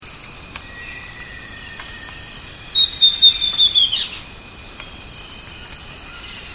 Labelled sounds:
Southern Chestnut-tailed Antbird (Sciaphylax hemimelaena)
- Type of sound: song
- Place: Sachavacayoc Lodge, Tambopata, Peru
- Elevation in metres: 270
- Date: 2003-09-27 15:00